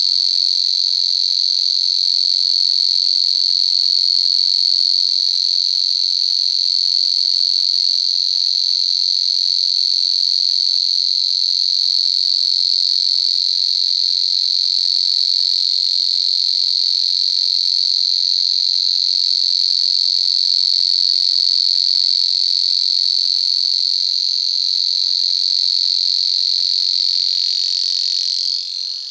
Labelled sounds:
Savi's Warbler (Locustella luscinioides)